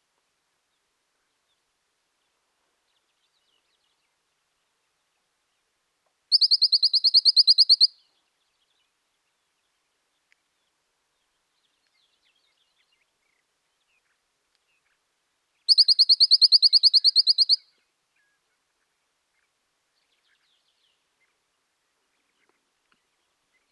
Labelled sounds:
Pleske's Ground Jay (Podoces pleskei)